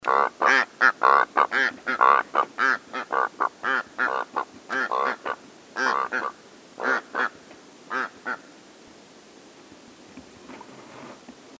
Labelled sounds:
Karoo Korhaan (Eupodotis vigorsii)
- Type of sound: song
- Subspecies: vigorsii
- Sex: female, male
- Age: adult
- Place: 119km S of Calvinia route 355, Breede River DC, Cape Winelands, Western Cape, South Africa
- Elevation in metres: 460
- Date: 2019-10-23 11:14